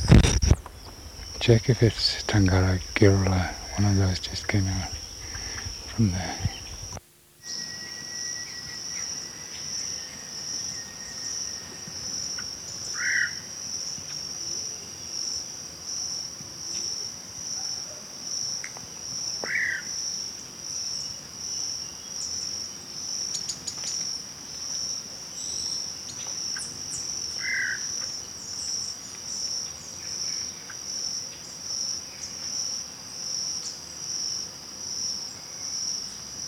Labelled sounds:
Pale-breasted Thrush (Turdus leucomelas)
- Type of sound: call